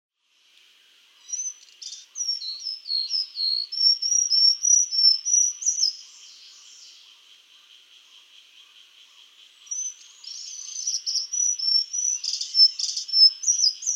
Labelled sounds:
White-gorgeted Flycatcher (Anthipes monileger)
- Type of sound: song
- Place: Eagle Nest, Sessni area and lower, Arrunachal Pradesh, India
- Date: 2018-04-02 17:00